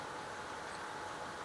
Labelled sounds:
Hawfinch (Coccothraustes coccothraustes)
- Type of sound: call, flight call, nocturnal flight call
- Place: Arrondissement Halle-Vilvoorde (near Linkebeek), Vlaams-Brabant, Vlaams Gewest, Belgium
- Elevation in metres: 40
- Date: 2022-03-29 01:30
- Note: Faint. Relatively distant bird. High pass filter (1200Hz, 6dB) Recorded with EM272 microphones + Zoom H5 recorder